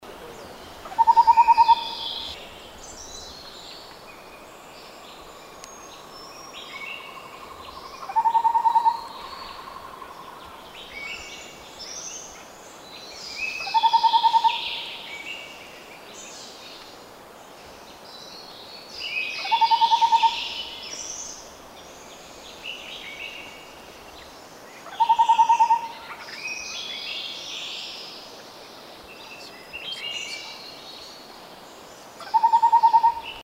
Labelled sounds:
White-browed Scimitar Babbler (Pomatorhinus schisticeps)
- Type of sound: song
- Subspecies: schisticeps
- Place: Tingtibi, Zhemgang, Bhutan
- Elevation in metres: 550
- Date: 2012-11-12 10:00